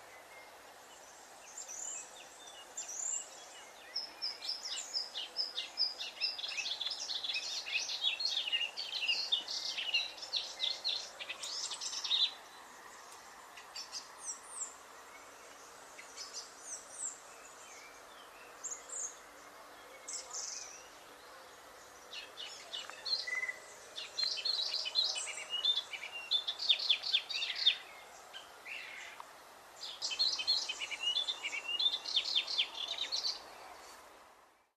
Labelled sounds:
Melodious Warbler (Hippolais polyglotta)